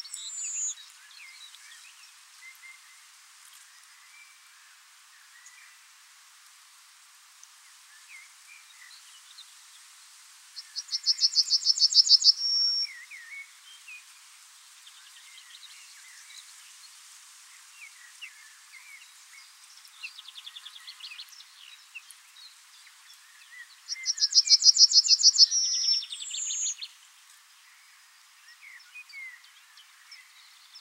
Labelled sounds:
Yellowhammer (Emberiza citrinella)
- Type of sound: song